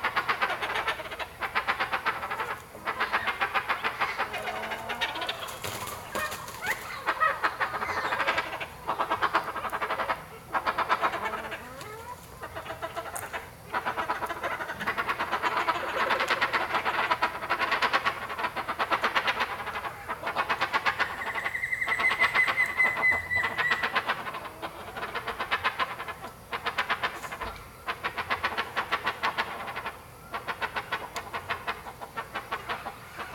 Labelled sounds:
Chaco Chachalaca (Ortalis canicollis)
- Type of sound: call